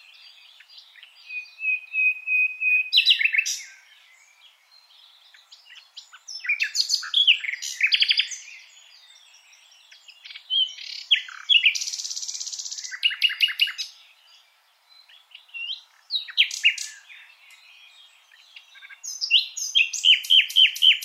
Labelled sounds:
Common Nightingale (Luscinia megarhynchos)
- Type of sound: song